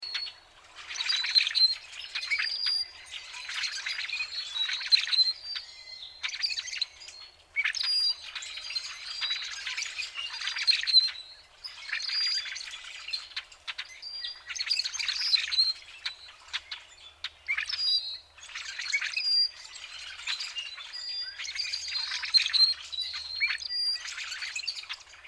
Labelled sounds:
Rusty Blackbird (Euphagus carolinus)
- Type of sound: song
- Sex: male
- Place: Pedricktown, NJ, United States
- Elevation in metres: 0
- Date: 2014-04-06 09:10